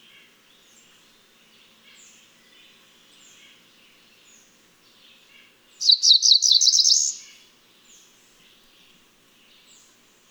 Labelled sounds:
Cerulean Warbler (Setophaga cerulea)
- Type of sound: song